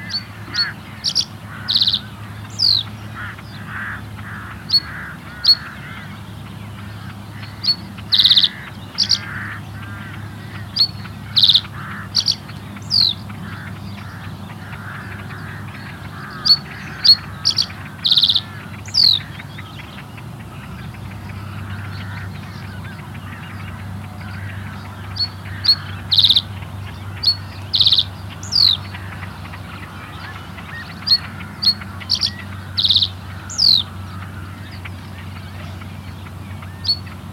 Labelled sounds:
Common Reed Bunting (Emberiza schoeniclus)
- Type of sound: song